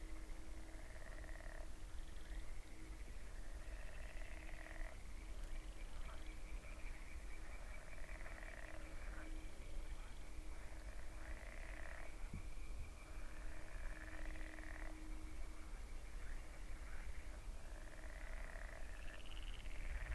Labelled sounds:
Baillon's Crake (Zapornia pusilla)